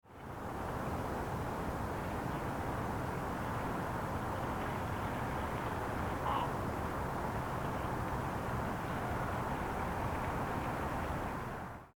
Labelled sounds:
Eurasian Bittern (Botaurus stellaris)
- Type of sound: flight call, nocturnal flight call
- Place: Helsinki, Helsinki, Uusimaa, Finland
- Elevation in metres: 40
- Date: 2018-10-26 23:48